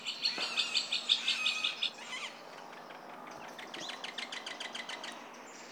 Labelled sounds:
Middle Spotted Woodpecker (Dendrocoptes medius)
- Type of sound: call, song
- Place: Anzegem, West Flanders, Flanders, Belgium
- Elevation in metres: 50
- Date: 2015-01-17 11:00